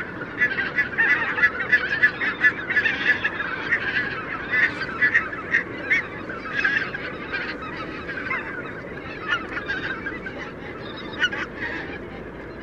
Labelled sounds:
Barnacle Goose (Branta leucopsis)
- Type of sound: call